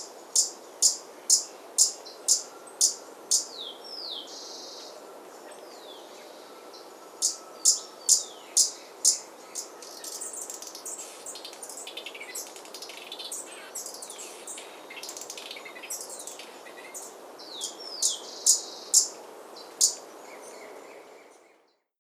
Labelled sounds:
Sparkling Violetear (Colibri coruscans)
- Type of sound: song